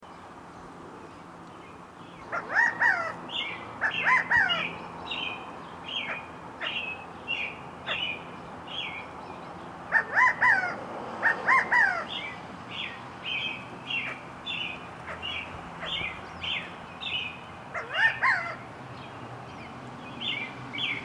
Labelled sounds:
California Quail (Callipepla californica)
- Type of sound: song
- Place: Saanichton, British Columbia, Canada
- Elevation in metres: 60
- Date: 2016-05-03 10:40